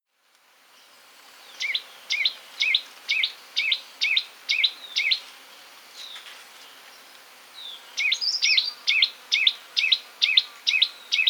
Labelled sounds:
Hill Prinia (Prinia superciliaris)
- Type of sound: song
- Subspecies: erythropleura
- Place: KM34.5 Ridge Fork, Doi Inthanon National Park, Thailand
- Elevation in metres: 1600
- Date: 2021-03-25 12:31
- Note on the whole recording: Davison's or Blyth's Leaf-warbler in calling as well